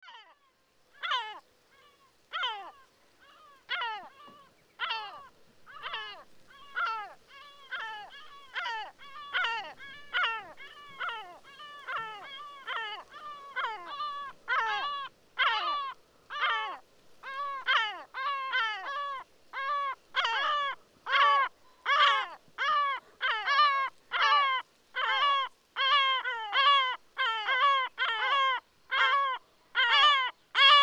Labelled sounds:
Yellow-legged Gull (Larus michahellis)
- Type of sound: flight call
- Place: Saintes-Maries-de-la-Mer, Bouches-du-Rhone, Provence-Alpes-Côte d'Azur, France
- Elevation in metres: 0
- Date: 2006-05-22 09:00